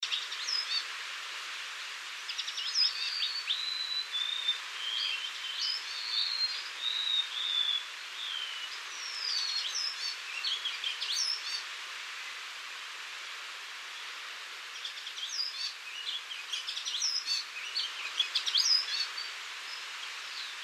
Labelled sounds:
Golden-bellied Gerygone (Gerygone sulphurea)
- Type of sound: song
- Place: Tambon Bang Kaeo, Amphoe Ban Laem, Chang Wat Phetchaburi, Thailand
- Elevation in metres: 0
- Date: 2015-01-28 08:30